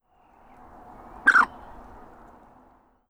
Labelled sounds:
Common Moorhen (Gallinula chloropus)
- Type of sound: call
- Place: Valle de Lecrín (near Padul), Granada, Andalusia, Spain
- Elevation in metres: 750
- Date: 2024-01-18 10:30